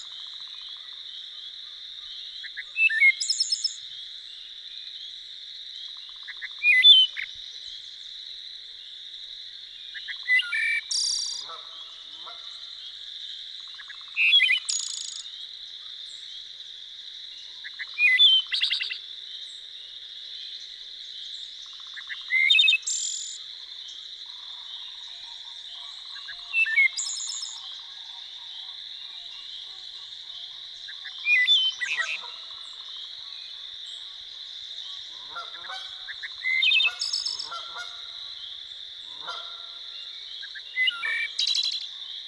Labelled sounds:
Wood Thrush (Hylocichla mustelina)
- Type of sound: song